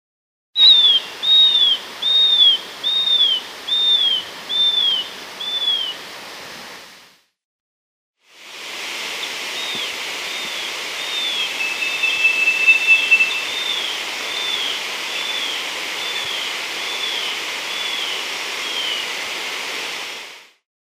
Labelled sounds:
Rufous-throated Bronze Cuckoo (Chrysococcyx ruficollis)
- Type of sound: song
- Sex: male
- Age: adult
- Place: Below Tari Gap, Southern Highlands Province, Papua New Guinea
- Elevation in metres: 2300
- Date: 1993-10-07 09:30
- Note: Unseen but consistent with this bird's repertoire. I find some overlap with XC examples of White-eared Bronze-Cuckoo but that should be a lower elevation bird and I wonder at this point if some of these are actually ruficollis, especially those at the higher elevation levels